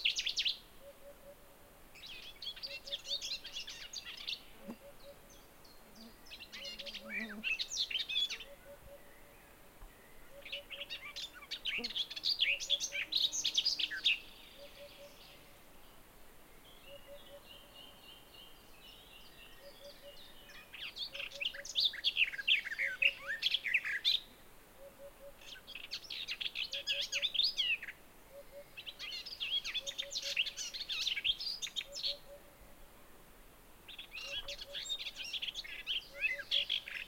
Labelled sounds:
Garden Warbler (Sylvia borin)
- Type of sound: song